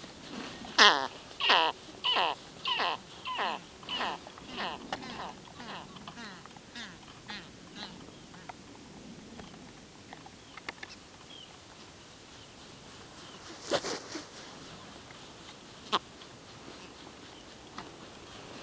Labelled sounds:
Great Skua (Stercorarius skua)